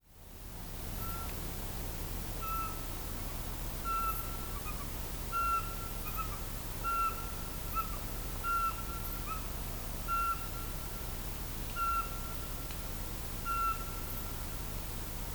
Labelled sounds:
Eurasian Pygmy Owl (Glaucidium passerinum)
- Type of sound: song
- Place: Dresden, Sachsen, Germany
- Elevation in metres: 260
- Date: 2020-09-29 19:16